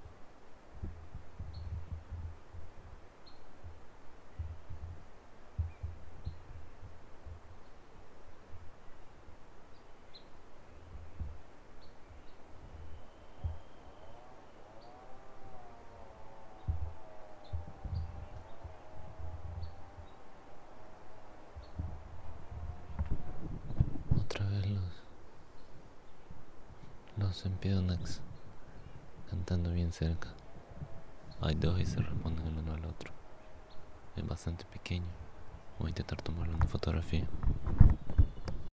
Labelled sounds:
Hammond's Flycatcher (Empidonax hammondii)
- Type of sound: call